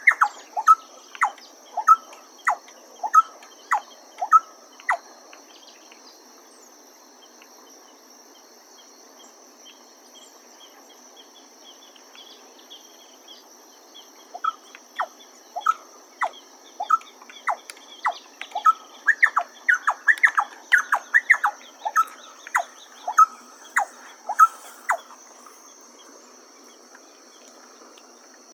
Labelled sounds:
Bicolored Wren (Campylorhynchus griseus)
- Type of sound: song